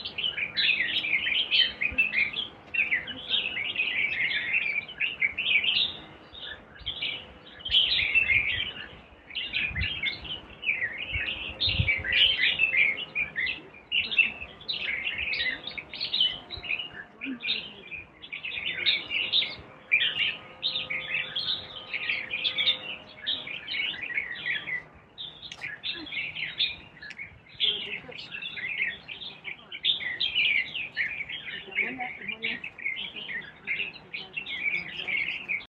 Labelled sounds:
Northern Mockingbird (Mimus polyglottos)
- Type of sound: song